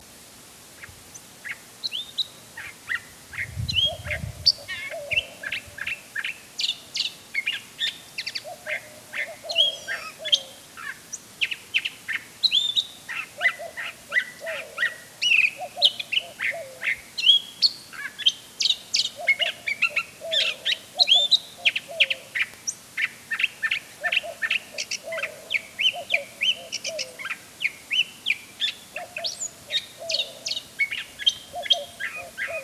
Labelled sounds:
Ocellated Thrasher (Toxostoma ocellatum)
- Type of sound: song
- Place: Teotitlan, Oaxaca, Mexico
- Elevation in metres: 1500
- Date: 2001-03-12 08:00
- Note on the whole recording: ID certainty 100%. (Archiv. tape 121 side B track 42 seq. B)